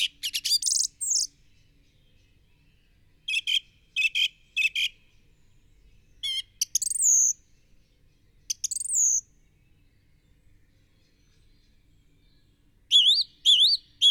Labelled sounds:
Song Thrush (Turdus philomelos)
- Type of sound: song